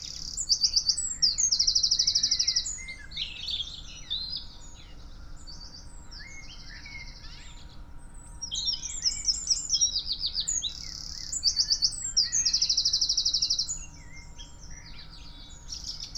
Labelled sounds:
Eurasian Wren (Troglodytes troglodytes)
- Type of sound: song